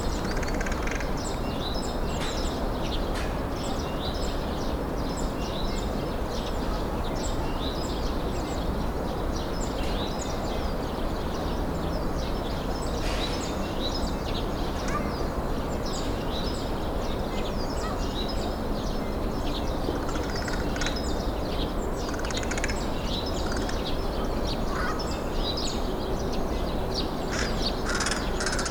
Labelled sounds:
Hooded Crow (Corvus cornix)